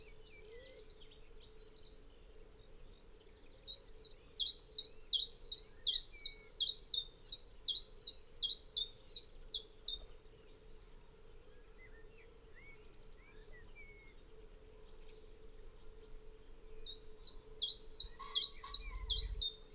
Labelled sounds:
Common Chiffchaff (Phylloscopus collybita)
- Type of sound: song
- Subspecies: collybita
- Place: Ryedale District (near West Lutton), North Yorkshire, England, United Kingdom
- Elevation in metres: 100
- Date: 2019-04-14 05:25
- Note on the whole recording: Chiffchaff song ... not filtered ... lavalier mics clipped to bush ... background noise ... taken from extended recording